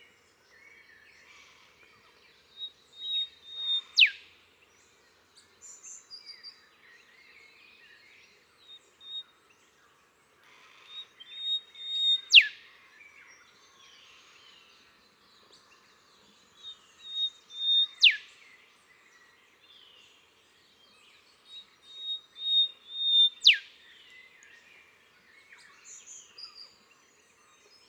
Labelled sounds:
Australian Golden Whistler (Pachycephala pectoralis)
- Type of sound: song